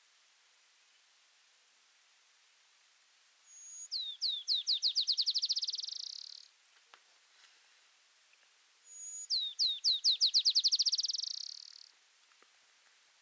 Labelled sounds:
Black-chinned Sparrow (Spizella atrogularis)
- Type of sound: song